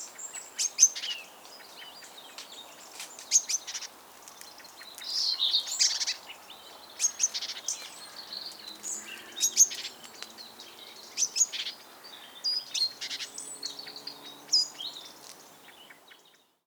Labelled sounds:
Great Tit (Parus major)
- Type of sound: alarm call